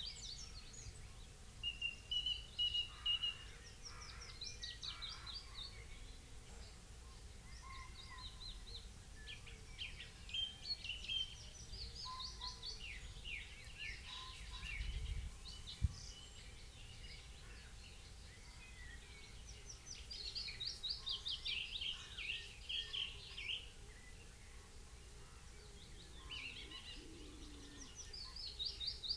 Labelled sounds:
Willow Warbler (Phylloscopus trochilus)